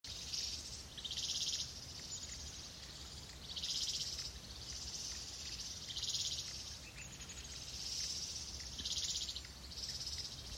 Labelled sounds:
Huet's Fulvetta (Alcippe hueti)
- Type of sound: call
- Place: Shangrao Shi, Jiangxi Sheng, China
- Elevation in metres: 70
- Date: 2021-01-25 12:00